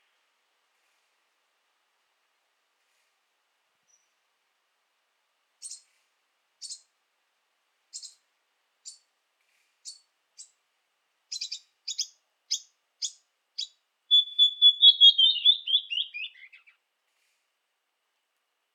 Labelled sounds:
Southern Chestnut-tailed Antbird (Sciaphylax hemimelaena)